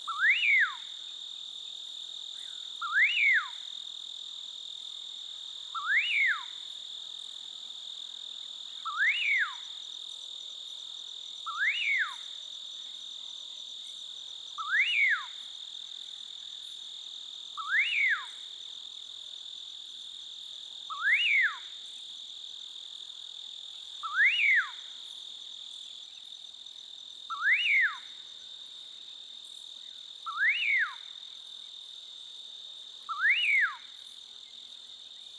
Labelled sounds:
Pauraque (Nyctidromus albicollis)
- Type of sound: song